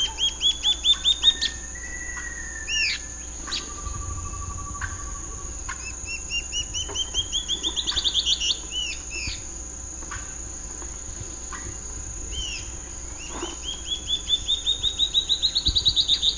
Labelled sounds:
Band-tailed Antbird (Hypocnemoides maculicauda)